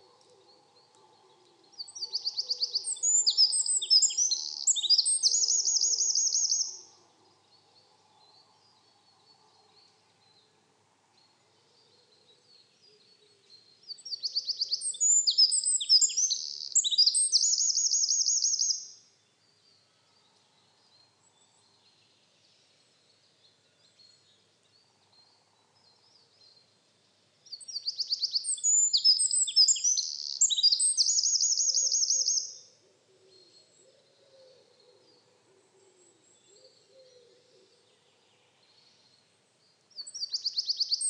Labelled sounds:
Eurasian Wren (Troglodytes troglodytes)
- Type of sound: song